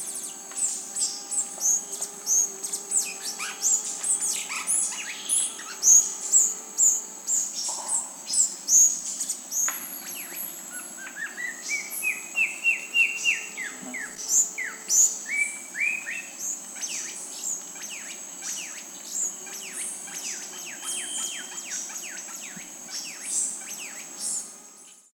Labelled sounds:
Lemon-spectacled Tanager (Chlorothraupis olivacea)
- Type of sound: song